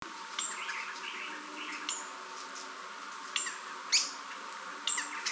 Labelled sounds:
Robust Woodpecker (Campephilus robustus)
- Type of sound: song
- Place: Buri, São Paulo State, Brazil
- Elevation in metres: 600
- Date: 2020-06-24 06:30
- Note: FCF 2840